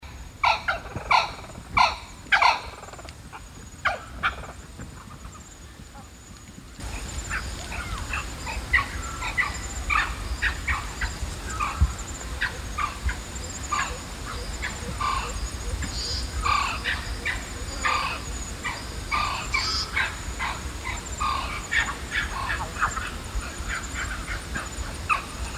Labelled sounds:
Blue-winged Kookaburra (Dacelo leachii)
- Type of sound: song
- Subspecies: intermedia
- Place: below Varirata National Park, National Capital District, Papua New Guinea
- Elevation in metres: 600
- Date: 2007-01-02 14:30
- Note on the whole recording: Seen well. Ref.: NK (B 61-62, 63-74)